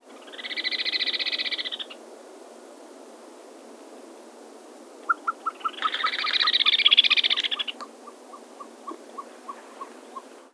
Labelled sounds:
Crag Chilia (Ochetorhynchus melanurus)
- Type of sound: song
- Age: adult
- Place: San José de Maipo (near Baños Morales), Cordillera, Región Metropolitana, Chile
- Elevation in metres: 1900
- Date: 2022-09-09 09:00